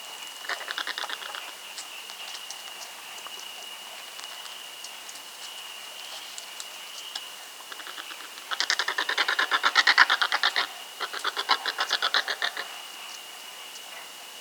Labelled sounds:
Griffon Vulture (Gyps fulvus)
- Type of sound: call, interaction calls
- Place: Parque Nacional de Monfragüe (near Torrejón el Rubio), Cáceres, Extremadura, Spain
- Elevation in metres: 260
- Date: 2018-07-01 07:00